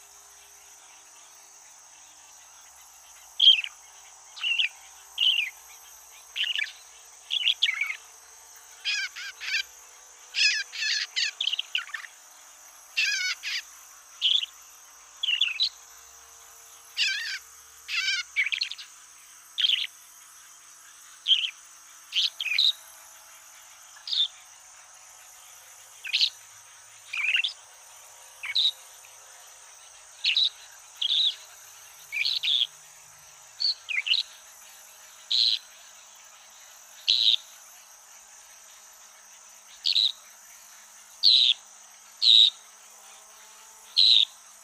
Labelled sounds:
Loggerhead Shrike (Lanius ludovicianus)
- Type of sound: song